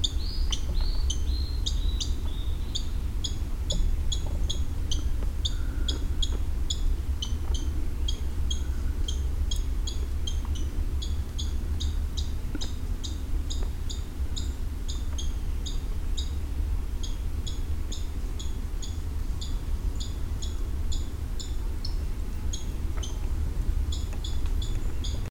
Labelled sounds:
Mottle-cheeked Tyrannulet (Phylloscartes ventralis)
- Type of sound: call